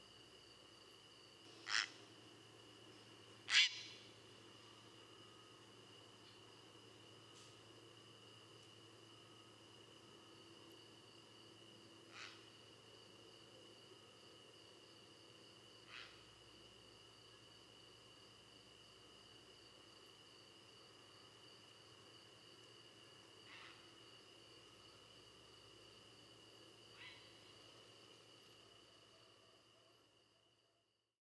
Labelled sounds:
Purple Heron (Ardea purpurea)
- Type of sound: nocturnal flight call